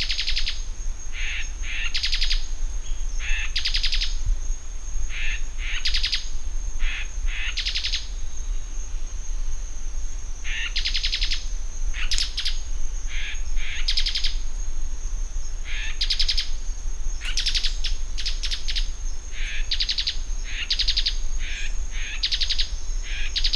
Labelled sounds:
Cinereous Antshrike (Thamnomanes caesius)
- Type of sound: call